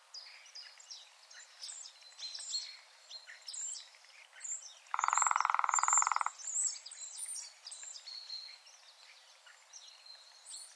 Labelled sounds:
Lesser Spotted Woodpecker (Dryobates minor)
- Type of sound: drumming